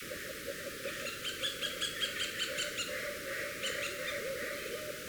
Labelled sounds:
Olive Woodpecker (Dendropicos griseocephalus)
- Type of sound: call
- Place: Suni camp, Chita Forest, southern Udzungwa Scarp, Tanzania
- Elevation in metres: 1502
- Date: 2019-07-11 18:36
- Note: Volume increase applied using Audacity. Also, applied a Stop band filter. Adult (presumed) song and possible a young (or female) can be heard twice too